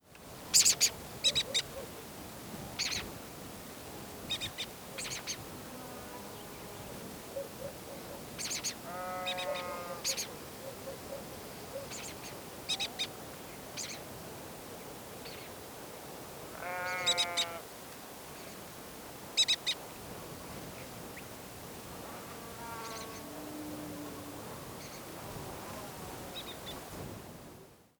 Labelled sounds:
Lesser Kestrel (Falco naumanni)
- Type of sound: flight call
- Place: Table de Jugurtha, Qalat-As-Sanan, El Kef, Tunisia
- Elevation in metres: 1200
- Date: 2016-02-22 13:40